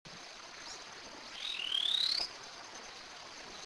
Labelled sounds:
Spot-breasted Wren (Pheugopedius maculipectus)
- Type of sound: song
- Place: Finca Esperanza Verde, Matagalpa, Nicaragua
- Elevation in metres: 1120
- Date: 2011-08-06 13:00
- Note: distinctive upward trill